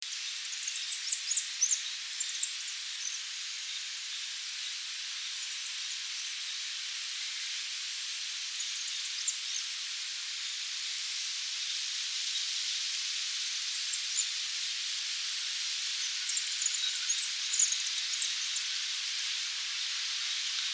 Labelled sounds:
Vaux's Swift (Chaetura vauxi)
- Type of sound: call
- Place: 2310 North Wygant Street, North Portland, Multnomah County, Oregon, United States
- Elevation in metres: 60
- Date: 2019-06-05 18:58